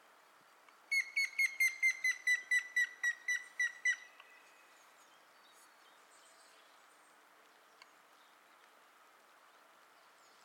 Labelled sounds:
Grey-headed Woodpecker (Picus canus)
- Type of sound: song
- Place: Kudowa-Zdrój, kłodzki, Województwo dolnośląskie, Poland
- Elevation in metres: 360
- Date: 2023-03-30 12:15